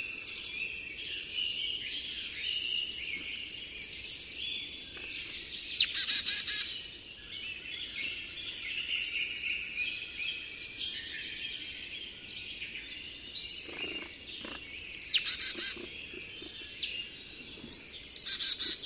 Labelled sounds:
Marsh Tit (Poecile palustris)
- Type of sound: song